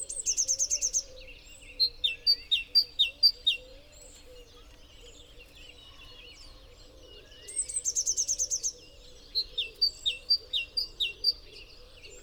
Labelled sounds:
Great Tit (Parus major)
- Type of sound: song